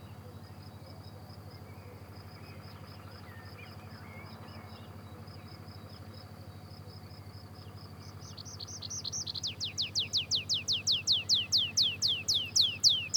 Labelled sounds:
Tree Pipit (Anthus trivialis)
- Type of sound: song